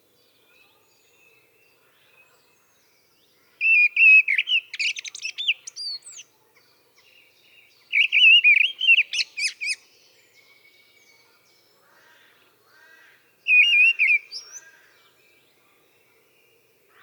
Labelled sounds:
Mistle Thrush (Turdus viscivorus)
- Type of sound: song